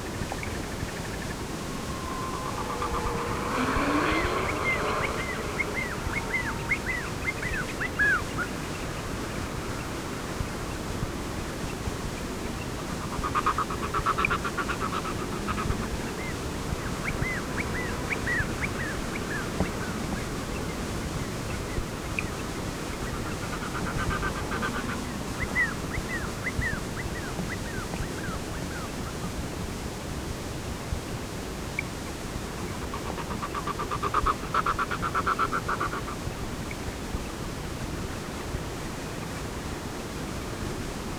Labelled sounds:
Noble Snipe (Gallinago nobilis)